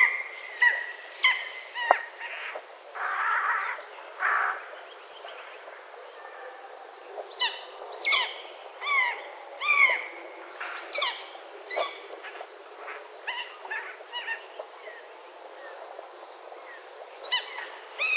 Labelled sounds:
Eurasian Jay (Garrulus glandarius)